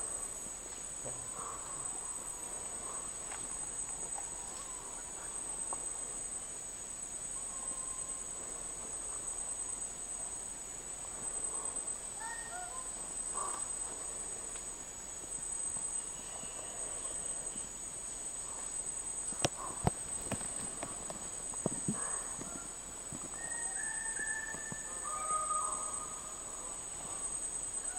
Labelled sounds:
Greater Bird-of-paradise (Paradisaea apoda)
- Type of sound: call